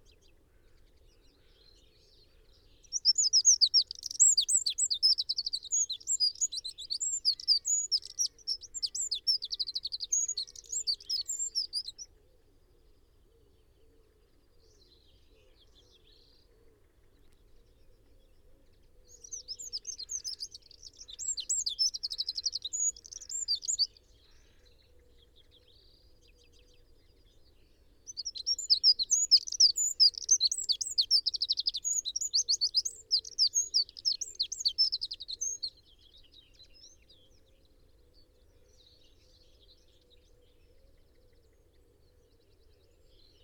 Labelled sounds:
Eurasian Wren (Troglodytes troglodytes)
- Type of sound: song